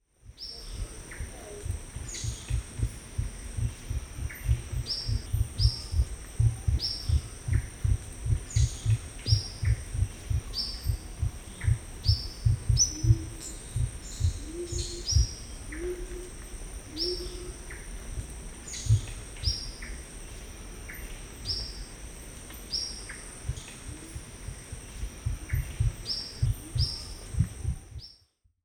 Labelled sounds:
Northern Cassowary (Casuarius unappendiculatus)
- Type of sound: call
- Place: near Malagufuk, Klasow Valley, Sorong, Papua Barat, Indonesia
- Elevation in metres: 100
- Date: 2019-08-19 07:30
- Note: Grunts from an immature bird